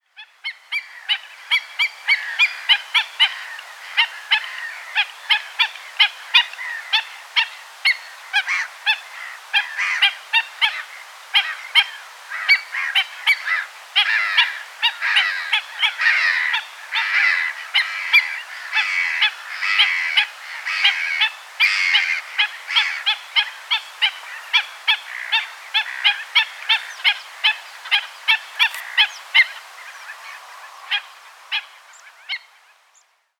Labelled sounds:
Black-winged Stilt (Himantopus himantopus)
- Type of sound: call
- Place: Tarifa, Spain
- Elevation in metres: 30
- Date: 2015-03-31 08:30